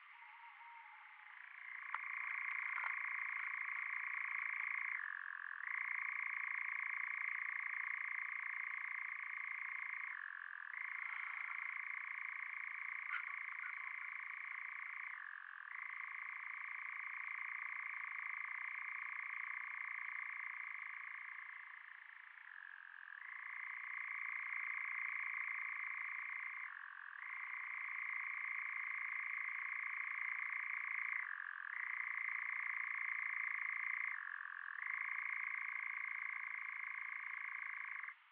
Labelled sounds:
European Nightjar (Caprimulgus europaeus)
- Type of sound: song
- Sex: male
- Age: adult
- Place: Arrondissement de Valenciennes (near Escautpont), Nord, Hauts-de-France, France
- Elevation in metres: 50
- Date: 2020-07-21 23:30
- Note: AUDACITY : Séquence d'un rush / Filtre passe haut 1000 Hz à 48 dB et Filtre passe bas à 3000 Hz à 48 dB